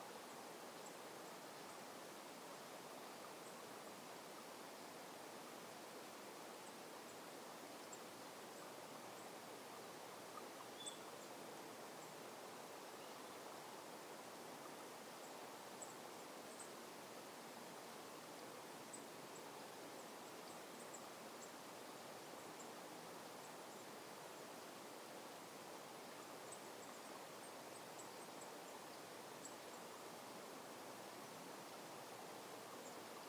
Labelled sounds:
Marsh Tit (Poecile palustris)
- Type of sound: call